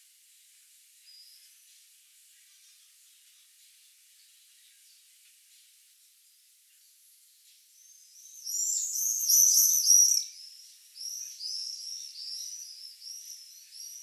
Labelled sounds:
Common Swift (Apus apus)
- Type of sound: song